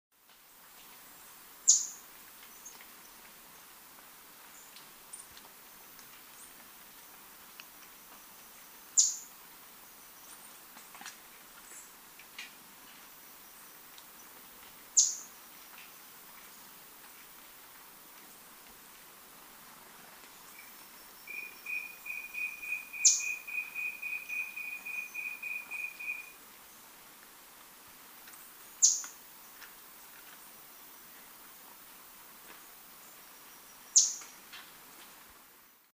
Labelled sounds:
Flavescent Flycatcher (Myiophobus flavicans)
- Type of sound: call
- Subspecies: flavicans
- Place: Esmeraldas: San Vicente Alto, Cordillera de Lachas, Cotacachi-Cayapas Ecological Reserve, Ecuador
- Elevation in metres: 1750